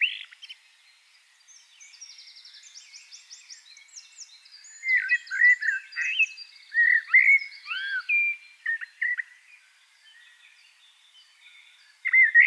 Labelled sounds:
Common Blackbird (Turdus merula)